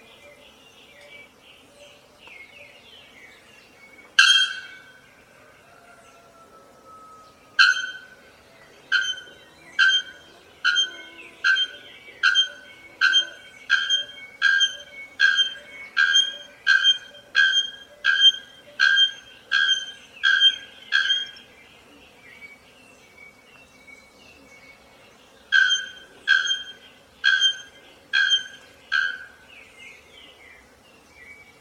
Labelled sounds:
Bare-throated Bellbird (Procnias nudicollis)
- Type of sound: song